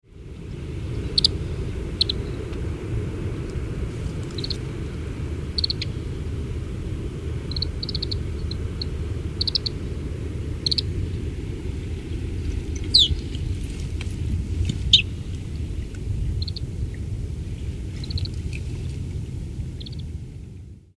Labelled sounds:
Lapland Longspur (Calcarius lapponicus)
- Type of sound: flight call
- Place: Hønespidsen, Sønderho, Fanø, Denmark
- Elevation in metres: 0
- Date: 2020-10-30 09:00